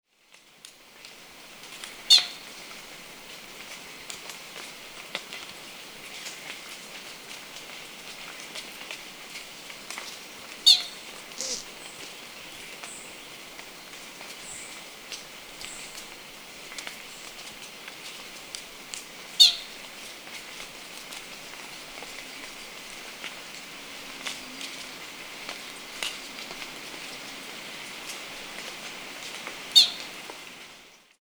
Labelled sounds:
Kinglet Manakin (Machaeropterus regulus)
- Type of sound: canto
- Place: RPPN Serra Bonita, Camacan-BA, Bahia, Brazil
- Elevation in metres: 900
- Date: 2017-06-25 09:35
- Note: remarks:Macho adulto; habitat:Mata Atlântica - altitude; recorder:Sony PCM-M10; microphone:Sennheiser ME-066; volume setting:6.; weather:Nublado